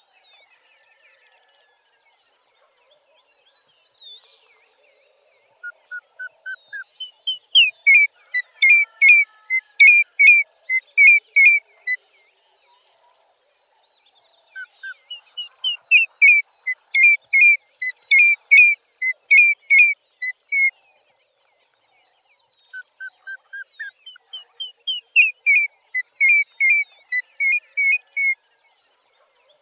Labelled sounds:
African Grey Hornbill (Lophoceros nasutus)
- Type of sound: song